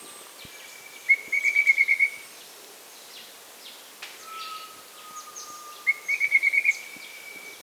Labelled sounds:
Golden Babbler (Cyanoderma chrysaeum)
- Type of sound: call
- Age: adult
- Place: Nanyun (near Nan Yun), Hkamti, Sagaing Region, Myanmar
- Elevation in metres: 340
- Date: 2010-02-09 07:30